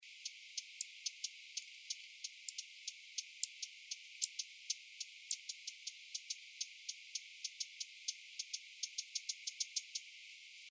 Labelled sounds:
Broad-billed Hummingbird (Cynanthus latirostris)
- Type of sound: call
- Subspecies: magicus
- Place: Portal, Arizona, United States
- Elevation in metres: 1400
- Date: 2010-10-30 06:33